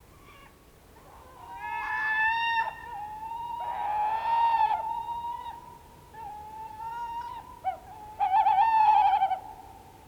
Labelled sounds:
Tawny Owl (Strix aluco)
- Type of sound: call
- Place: Bolam, Northumberland, England, United Kingdom
- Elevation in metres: 130
- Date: 1993-10-17 05:30
- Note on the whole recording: 2 birds probable boundary dispute: "caterwauling" as described in BWP, call 7(b)